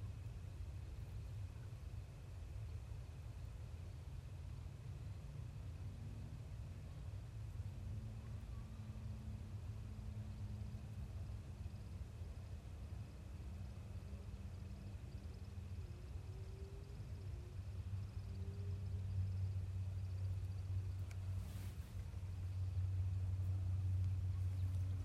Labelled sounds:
American Woodcock (Scolopax minor)